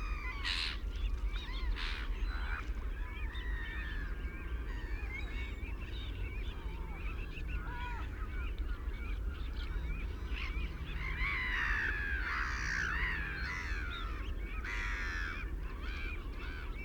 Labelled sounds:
Black-headed Gull (Chroicocephalus ridibundus)
- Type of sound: call